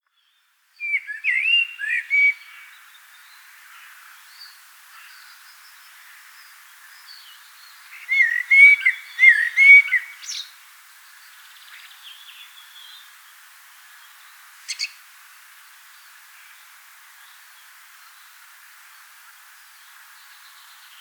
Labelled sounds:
Common Blackbird (Turdus merula)
- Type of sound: song
- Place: Levanger, Nord-Trøndelag, Norway
- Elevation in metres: 60
- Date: 2015-04-19 19:30